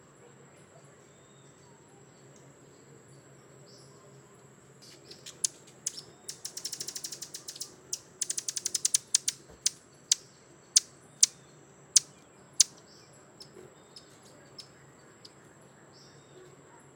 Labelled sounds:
Grey-breasted Sabrewing (Campylopterus largipennis)
- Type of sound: flight call
- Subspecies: aequatorialis
- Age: adult
- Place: Waqanki Lodge, Peru
- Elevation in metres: 1000
- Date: 2022-11-12 18:00